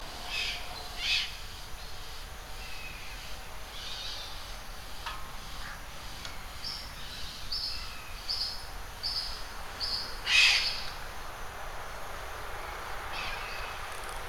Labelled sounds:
Black Caracara (Daptrius ater)